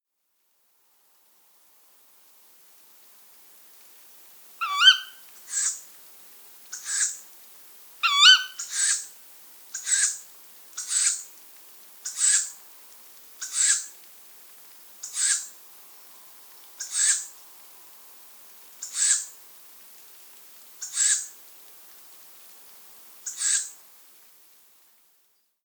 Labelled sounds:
Tawny Owl (Strix aluco)
- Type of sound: begging call, call
- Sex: female, uncertain
- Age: adult, juvenile
- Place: Uffelte, Westerveld, Drenthe, Netherlands
- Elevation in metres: 10
- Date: 2021-05-29 02:24